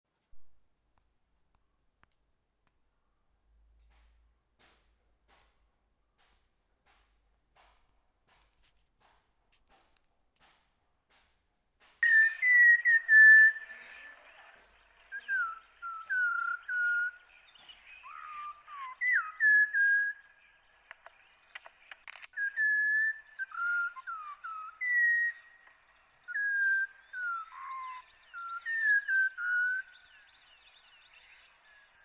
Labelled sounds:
Malabar Whistling Thrush (Myophonus horsfieldii)
- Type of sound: aberrant, song
- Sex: male
- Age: adult
- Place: Payyavoor, Kannur, Kerala, India
- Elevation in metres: 80
- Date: 2024-02-16 14:30